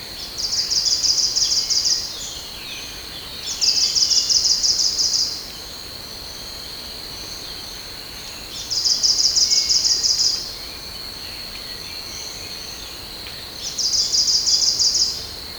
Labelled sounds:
Chapin's Apalis (Apalis chapini)
- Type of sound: song
- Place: Nyumbanitu, Udzungwa Mts, Iringa Region, Tanzania
- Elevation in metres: 1720
- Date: 1992-03-23 06:48
- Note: Duet - suggesting a pair